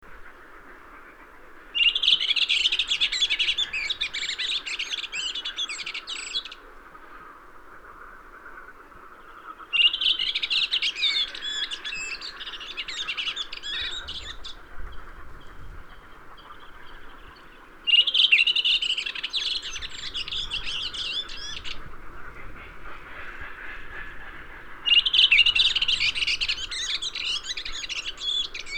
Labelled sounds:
Redwing (Turdus iliacus)
- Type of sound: flight call, song
- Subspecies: coburni
- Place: Northeast, Iceland
- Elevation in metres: 60
- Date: 1996-06-07